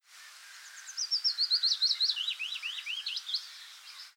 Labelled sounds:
Willow Warbler (Phylloscopus trochilus)
- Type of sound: song
- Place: Vorpommern-Greifswald (near Bugewitz), Mecklenburg-Vorpommern, Germany
- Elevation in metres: 0
- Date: 2022-06-09 17:00